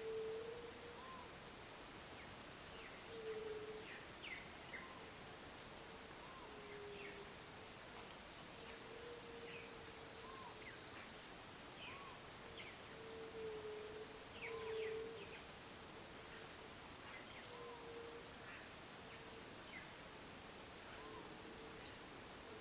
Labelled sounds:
Collared Forest Falcon (Micrastur semitorquatus)